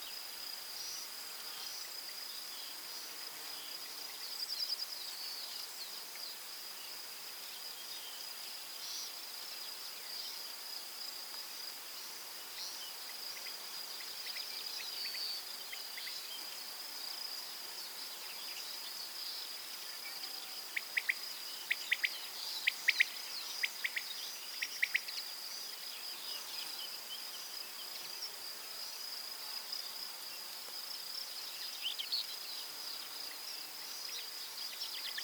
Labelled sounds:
Common Quail (Coturnix coturnix)
- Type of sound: call